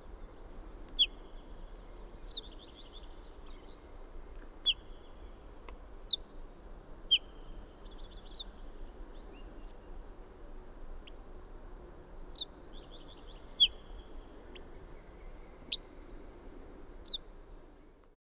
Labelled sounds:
Ortolan Bunting (Emberiza hortulana)
- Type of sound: alarm call